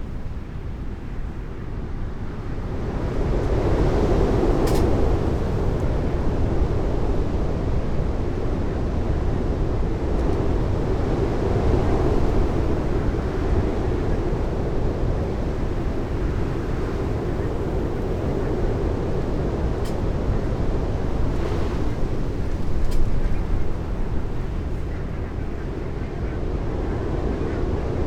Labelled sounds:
Barnacle Goose (Branta leucopsis)